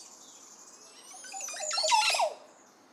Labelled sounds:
Montezuma Oropendola (Psarocolius montezuma)
- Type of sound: song
- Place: Río Naranjo (near Bijagua de Upala), Bagaces, Alajuela Province, Costa Rica
- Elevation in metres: 500
- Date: 2024-02-05 07:00